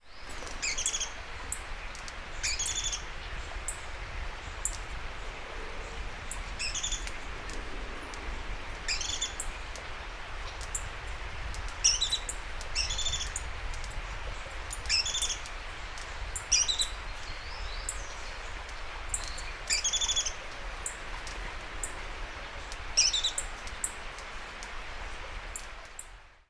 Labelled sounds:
Serra do Mar Tyrannulet (Phylloscartes difficilis)
- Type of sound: song
- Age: adult
- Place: RPPN Fazenda Renópolis, Santo Antônio do Pinhal, São Paulo, Brazil
- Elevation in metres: 1400
- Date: 2017-06-23 07:00